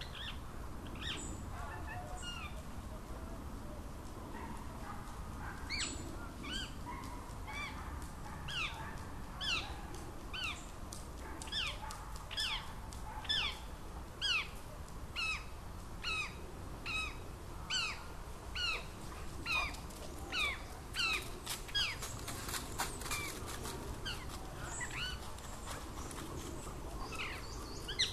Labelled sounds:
Rose-ringed Parakeet (Psittacula krameri)
- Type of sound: call